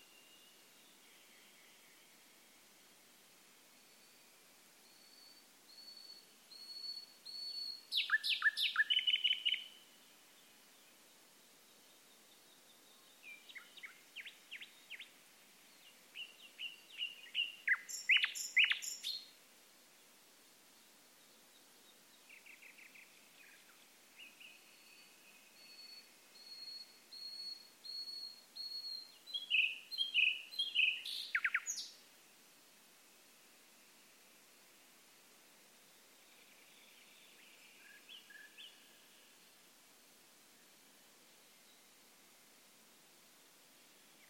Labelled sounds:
Common Nightingale (Luscinia megarhynchos)
- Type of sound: song